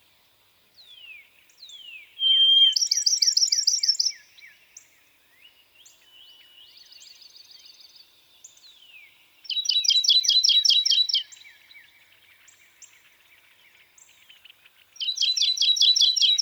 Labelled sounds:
Bachman's Sparrow (Peucaea aestivalis)
- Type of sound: song